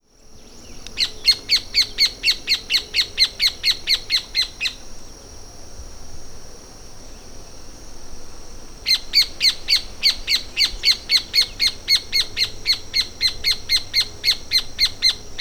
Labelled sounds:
Rufous Hornero (Furnarius rufus)
- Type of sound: alarm call, call
- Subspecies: rufus
- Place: Reserva estrica Quebrada de las higueritas, Argentina
- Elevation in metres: 650
- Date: 2018-03-02 07:30